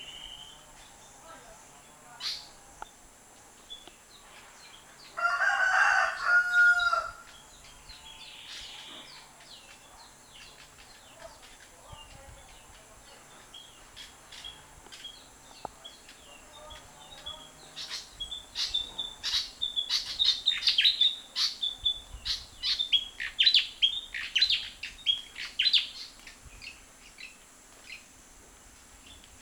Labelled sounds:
Philippine Pied Fantail (Rhipidura nigritorquis)
- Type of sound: call